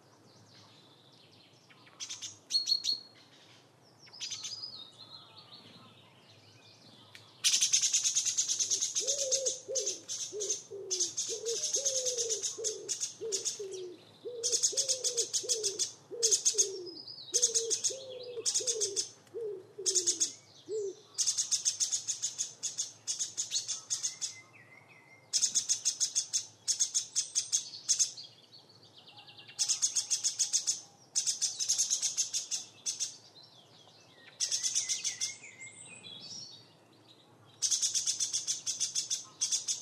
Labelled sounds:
Song Thrush (Turdus philomelos)
- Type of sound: alarm call